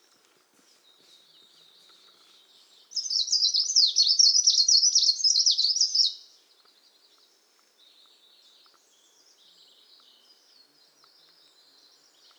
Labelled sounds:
Two-barred Warbler (Phylloscopus plumbeitarsus)
- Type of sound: song
- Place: Bol'shaya Rechka, Irkutsky District, Irkutskaya oblast', Russian Federation
- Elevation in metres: 460
- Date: 2019-06-18 11:00